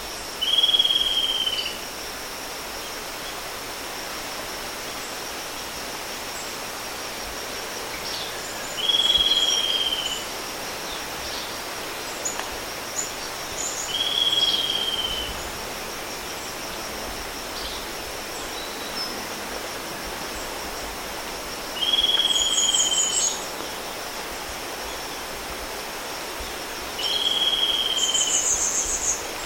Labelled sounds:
Cinnamon-banded Kingfisher (Todiramphus australasia)
- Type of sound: song
- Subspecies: odites
- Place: Yamdena, West Maluku Tenggara, Maluku, Indonesia
- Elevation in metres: 90
- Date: 2014-10-21 10:30